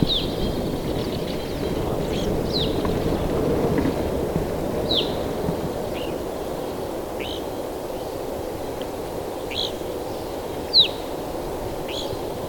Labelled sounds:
Evening Grosbeak (Hesperiphona vespertina)
- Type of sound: flight call
- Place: Enterprise Road, stop 4, near Lac la Hache, Cariboo, British Columbia, Canada
- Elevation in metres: 900
- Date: 2019-04-01 09:50
- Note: Recored in an area dominated by Douglas firs that were loaded with cones. This area has been partially logged. Equipment: Sony PCM-M10, Sennheiser ME62, and a Telinga 22 inch parabola hand-held. Edits: trimmed and normalized to -3 dB